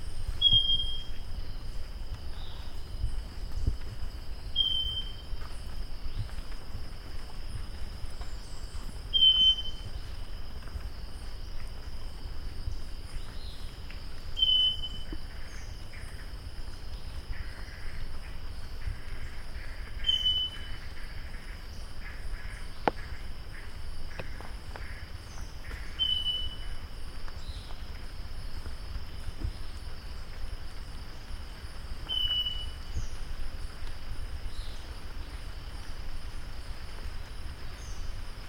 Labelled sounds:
Southern Nightingale-Wren (Microcerculus marginatus)
- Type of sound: song